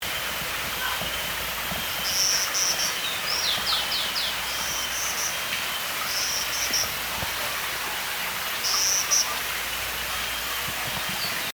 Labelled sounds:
Neotropical Palm Swift (Tachornis squamata)
- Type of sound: call, flight call
- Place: Floresta Amazonica Hotel, Alta Floresta, MT, Brazil
- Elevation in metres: 280
- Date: 2018-11-09 10:00
- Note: Flying about 60ft overhead on outskirts of city with forest patch and lots of palms nearby